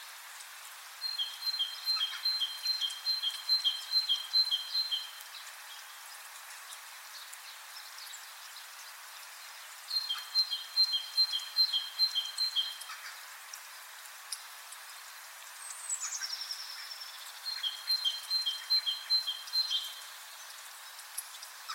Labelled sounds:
Great Tit (Parus major)
- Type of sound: song